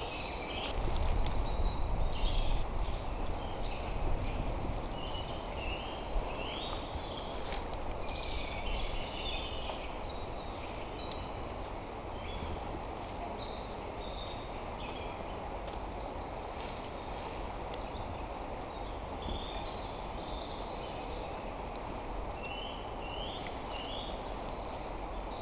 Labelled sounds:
Short-toed Treecreeper (Certhia brachydactyla)